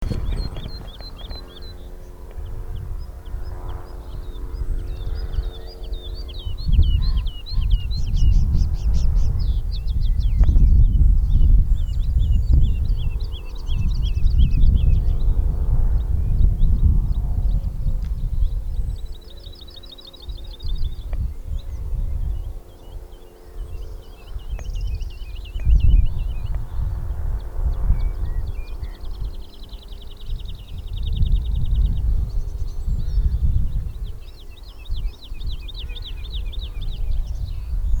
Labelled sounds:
Woodlark (Lullula arborea)
- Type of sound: song
- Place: Kelling Heath, Norfolk, United Kingdom
- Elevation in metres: 30
- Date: 2015-04-06 17:30